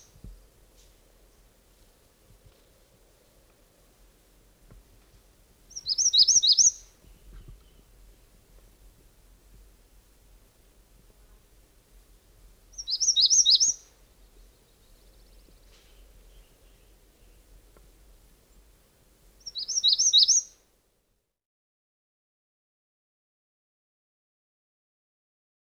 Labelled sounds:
Magnolia Warbler (Setophaga magnolia)
- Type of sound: song